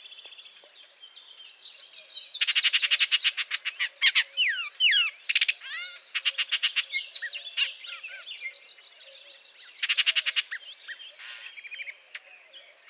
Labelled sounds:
Bullock's Oriole (Icterus bullockii)